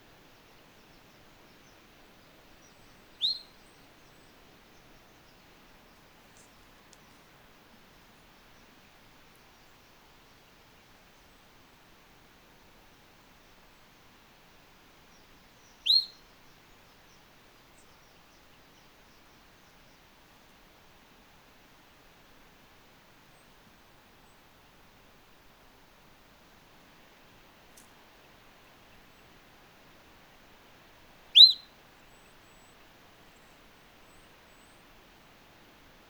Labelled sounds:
Sierran Elaenia (Elaenia pallatangae)
- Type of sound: call